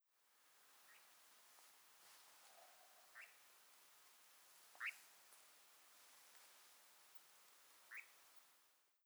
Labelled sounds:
European Nightjar (Caprimulgus europaeus)
- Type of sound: call, flight call
- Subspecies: europaeus
- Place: Hellendoorn, Hellendoorn, Overijssel, Netherlands
- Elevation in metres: 40
- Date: 2022-07-13 22:25